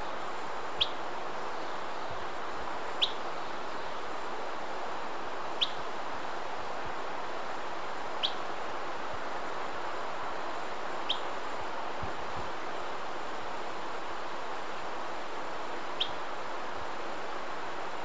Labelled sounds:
Pine Flycatcher (Empidonax affinis)